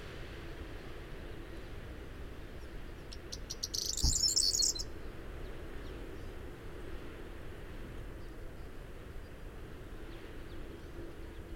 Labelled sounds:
Corn Bunting (Emberiza calandra)
- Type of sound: song